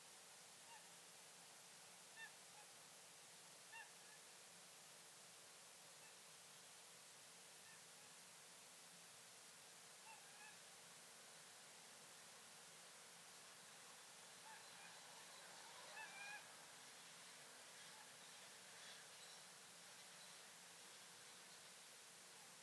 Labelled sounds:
Eurasian Coot (Fulica atra)
- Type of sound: nocturnal flight call
- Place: Berlin, Berlin, Germany
- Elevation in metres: 50
- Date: 2021-04-29 02:00